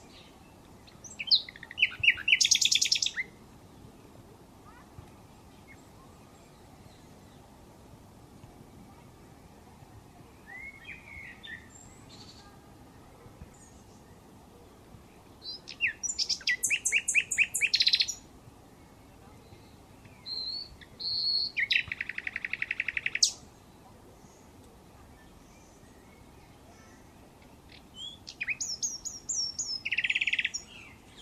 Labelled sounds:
Common Nightingale (Luscinia megarhynchos)
- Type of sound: song